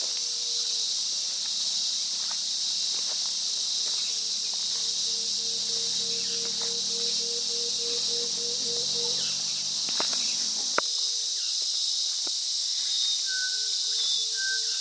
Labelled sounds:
Stephan's Emerald Dove (Chalcophaps stephani)
- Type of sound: call